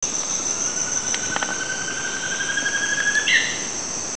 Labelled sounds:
Greyish Mourner (Rhytipterna simplex)
- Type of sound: song
- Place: Chullajchaqui logging camp - near Tahuamanu (Madre de Dios), Peru
- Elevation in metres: 375
- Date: 2008-07-14 15:30